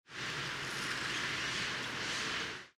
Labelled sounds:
Groundscraper Thrush (Turdus litsitsirupa)
- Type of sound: flight call
- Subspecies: simensis
- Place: Sululta plain, Ethiopia
- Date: 2015-11-30 11:00